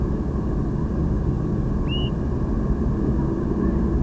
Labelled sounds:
Swainson's Thrush (Catharus ustulatus)
- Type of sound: nocturnal flight call
- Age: adult
- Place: Township Of Cavan Monaghan (near Millbrook), Peterborough County, Ontario, Canada
- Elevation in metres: 260
- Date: 2023-06-08 22:30